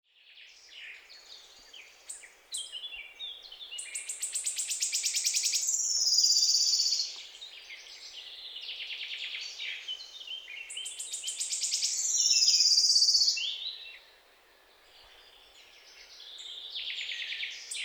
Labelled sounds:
Wood Warbler (Phylloscopus sibilatrix)
- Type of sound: song
- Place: Gmina Dzierzgowo (near Choszczewka), mławski, mazowieckie, Poland
- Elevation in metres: 170
- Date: 2016-05-12 07:00